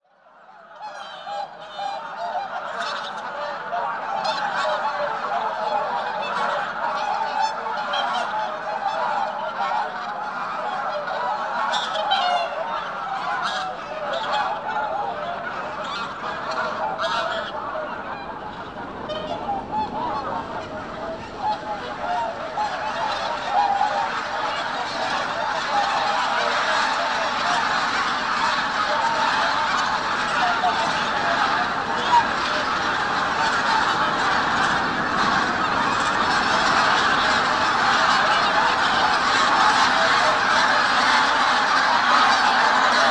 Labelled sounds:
Tundra Bean Goose (Anser serrirostris)
- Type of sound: call, flight call
- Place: rez. Wielki Bytyń, Gmina Tuczno (near Nakielno), Wałcz County, West Pomeranian Voivodeship, Poland
- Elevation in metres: 110
- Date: 2024-01-16 17:04
- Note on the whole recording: Nocleg gęsi tundrowych/białoczelnych na częściowo zamarzniętym Jeziorze Bytyń. Zaniepokojone ptaki podrywały się z wody i siadały z powrotem, aż w końcu odleciały gdzieś na dłuższą chwilę (01:00). W dniach najsilniejszych mrozów (połowa stycznia) na zbiorniku nocowało ponad 12 000 ptaków. Towarzyszyło im ok 1100 łabędzi krzykliwych i pojedyncze łabędzie czarnodziobe